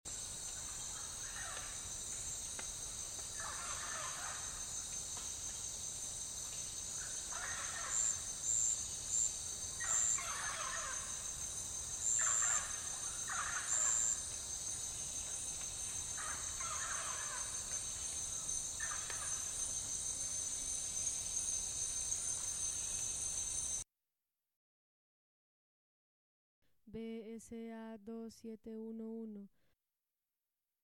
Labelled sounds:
Southern Mealy Amazon (Amazona farinosa)